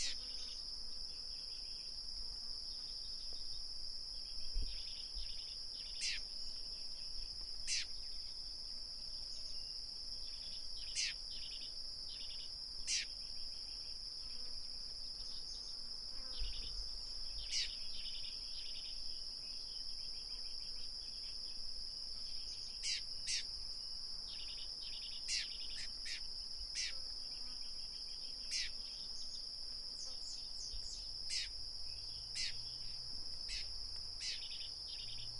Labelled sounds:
Green Warbler-Finch (Certhidea olivacea)
- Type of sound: call